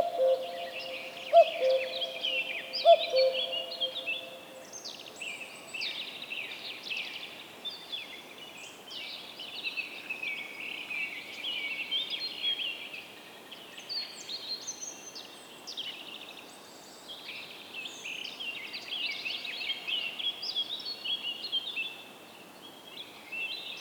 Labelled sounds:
Common Cuckoo (Cuculus canorus)
- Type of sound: song